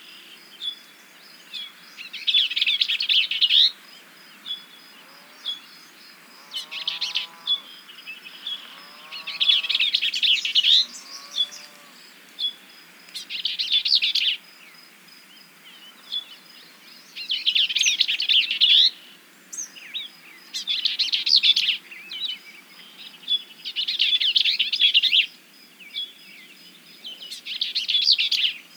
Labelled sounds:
Bell's Vireo (Vireo bellii)
- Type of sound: song